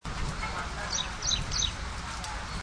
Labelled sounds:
Ashy Prinia (Prinia socialis)
- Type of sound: call
- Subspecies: brevicauda
- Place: Ella, Badulla, Uva Province, Sri Lanka
- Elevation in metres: 1100
- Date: 2016-07-29 13:30